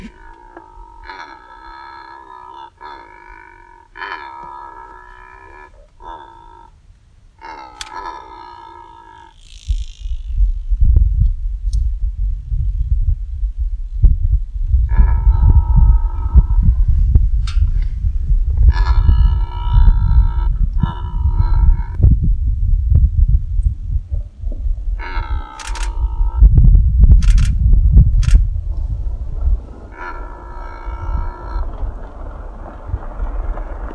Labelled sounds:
Secretarybird (Sagittarius serpentarius)
- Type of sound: Courtship at nest site
- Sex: female, male
- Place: Kruger Park, Ehlanzeni, Mpumalanga, South Africa
- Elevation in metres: 280
- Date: 2017-11-04 12:00